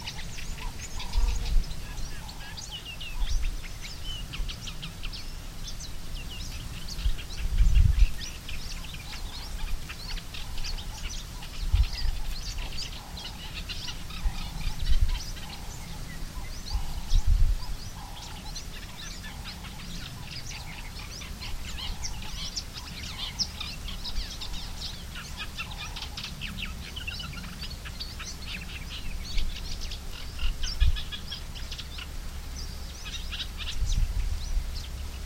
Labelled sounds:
African Reed Warbler (Acrocephalus baeticatus)
- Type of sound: song
- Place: Camdeboo National Park (near Graaff-Reinet), Western District, Eastern Cape, South Africa
- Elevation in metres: 800
- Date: 2014-09-16 16:00